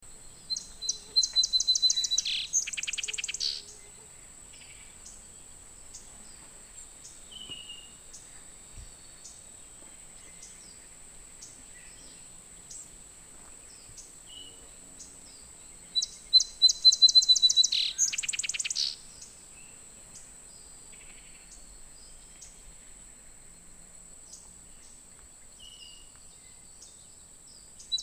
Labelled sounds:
Song Sparrow (Melospiza melodia)
- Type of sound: song
- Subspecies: fallax
- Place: San Bernardino National Wildlife Refuge, Cochise County, Arizona, United States
- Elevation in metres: 1100
- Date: 2008-07-31